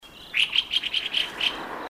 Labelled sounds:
Taiwan Scimitar Babbler (Pomatorhinus musicus)
- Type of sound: call
- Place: above Taroko, Taiwan
- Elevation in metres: 1400
- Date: 2009-04-20 14:00
- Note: Usually now recognised as a good species, Taiwan Scimitar-Babbler